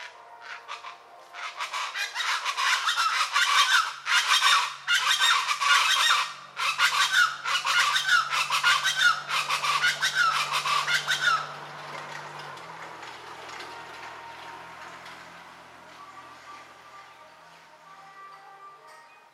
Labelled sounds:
Plain Chachalaca (Ortalis vetula)
- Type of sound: song